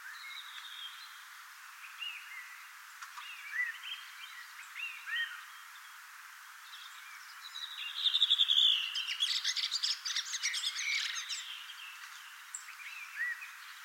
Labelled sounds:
Redwing (Turdus iliacus)
- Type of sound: song